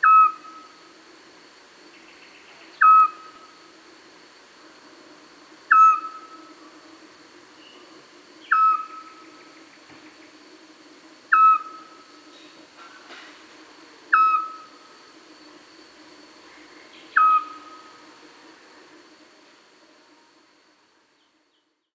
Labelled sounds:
Eurasian Scops Owl (Otus scops)
- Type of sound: song